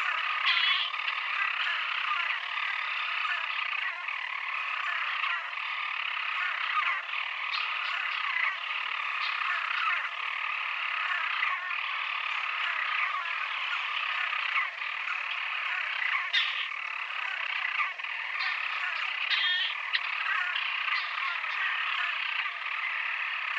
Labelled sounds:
European Storm Petrel (Hydrobates pelagicus)